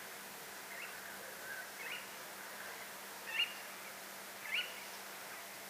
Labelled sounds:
Red Knot (Calidris canutus)
- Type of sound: call, flight call, nocturnal flight call
- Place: Rochefort, Charente-Maritime, Nouvelle-Aquitaine, France
- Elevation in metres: 10
- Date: 2023-05-09 23:16